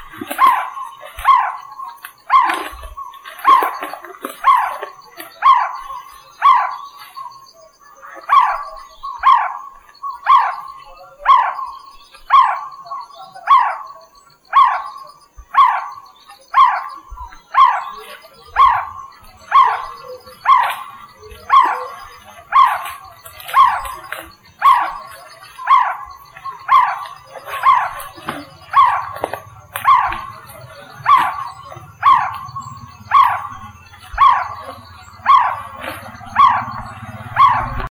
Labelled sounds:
Glittering Kingfisher (Caridonax fulgidus)